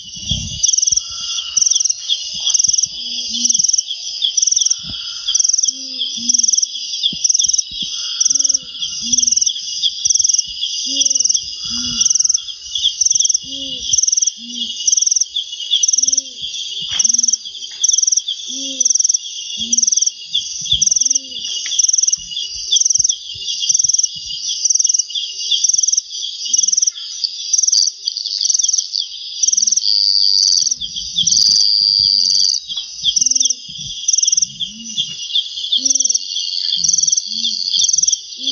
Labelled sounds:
Rufous Fishing Owl (Scotopelia ussheri)
- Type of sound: call